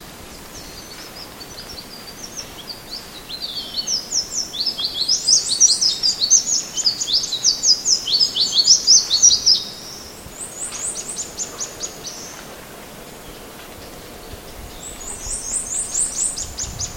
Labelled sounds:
Golden-fronted Whitestart (Myioborus ornatus)
- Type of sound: song
- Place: La Palma, La Palma, Cundinamarca, Colombia
- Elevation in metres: 1400
- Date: 2018-10-05 08:00
- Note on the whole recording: Forest formed by Roble (Quercus)